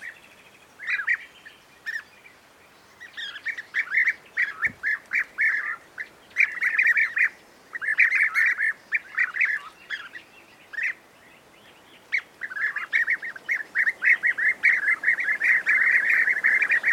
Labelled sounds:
European Bee-eater (Merops apiaster)